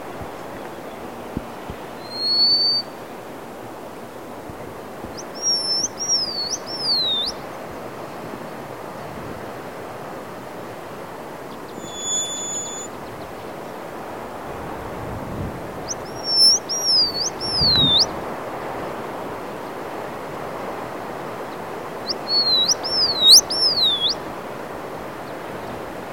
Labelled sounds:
Short-clawed Lark (Certhilauda chuana)
- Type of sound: song
- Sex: male
- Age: adult
- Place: Moletji (near Kanana), Central, Limpopo, South Africa
- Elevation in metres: 1100
- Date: 2018-09-25 09:00
- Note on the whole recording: A male calling from a low bush (1.5 m tall) at the edge of fallow fields in rural subsistence agriculture region. No filtering or altering was done. This is typical territorial song of the western dialect on the Polokwane Plateau